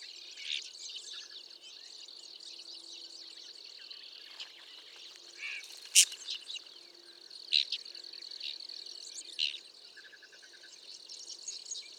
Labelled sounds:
Dickcissel (Spiza americana)
- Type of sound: call
- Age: adult
- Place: Prairie State Park, MO, United States
- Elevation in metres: 260
- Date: 2023-05-09 07:08
- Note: calls from a couple of birds in an excited interaction; I believe the call at 0:05.3 is a chat, but the next astride 0:06 is Dickcissel